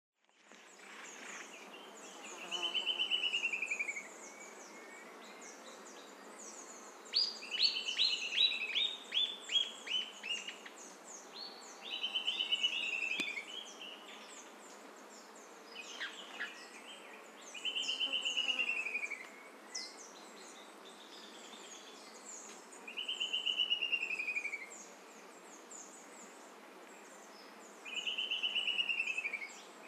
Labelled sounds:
Rufous-backed Antvireo (Dysithamnus xanthopterus)
- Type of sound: song
- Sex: male
- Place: Delfim Moreira, Delfim Moreira, Minas Gerais, Brazil
- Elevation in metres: 1800
- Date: 2015-01-18 08:24